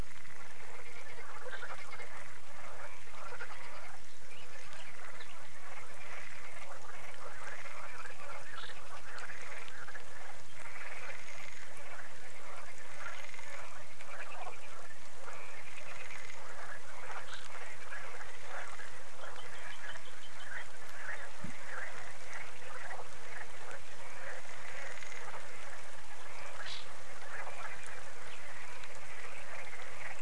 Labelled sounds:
Baillon's Crake (Zapornia pusilla)
- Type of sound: call
- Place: Arles, Bouches-du-Rhône, Provence-Alpes-Côte d'Azur, France
- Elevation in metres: 0
- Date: 2020-04-19 04:00